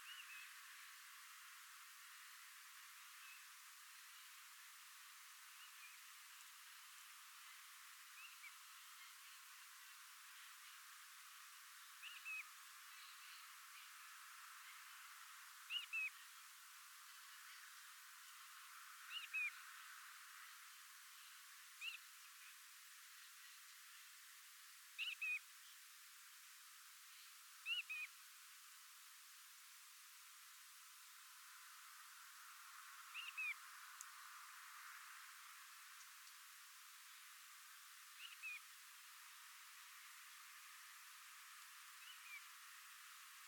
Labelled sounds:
Bar-tailed Godwit (Limosa lapponica)
- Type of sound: nocturnal flight call